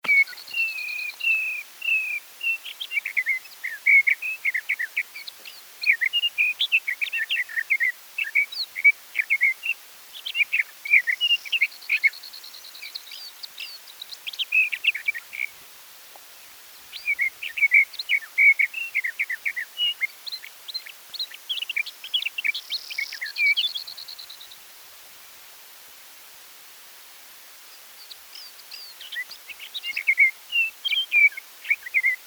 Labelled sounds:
Sage Thrasher (Oreoscoptes montanus)
- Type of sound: song
- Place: Gerlach, Washoe County, Nevada, United States
- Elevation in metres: 1800
- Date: 2018-07-02 07:30